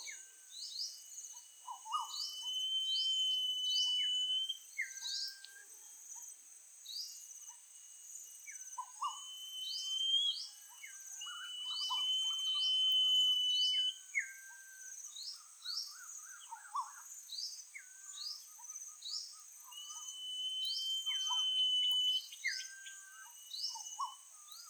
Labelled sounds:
Common Iora (Aegithina tiphia)
- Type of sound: song